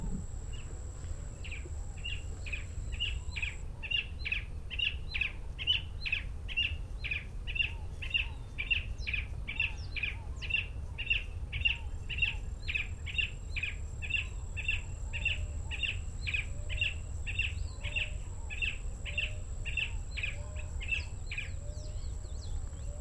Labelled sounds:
Banded Quail (Philortyx fasciatus)
- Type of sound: song
- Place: CAmino a los limones Tlayecac Morelos, Mexico
- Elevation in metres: 1400
- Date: 2016-07-13 10:00